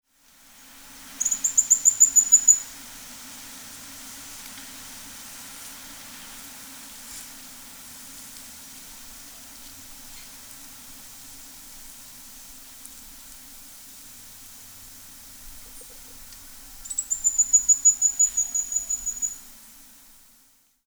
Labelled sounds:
Mottled Piculet (Picumnus nebulosus)
- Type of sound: canto
- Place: Eco Pousada Rio dos Touros, Brazil
- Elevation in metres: 1320
- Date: 2019-05-21 10:30